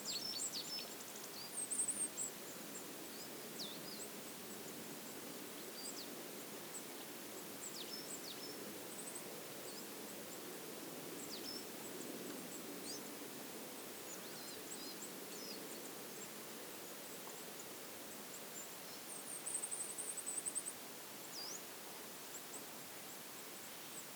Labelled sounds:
Coal Tit (Periparus ater)
- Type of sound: call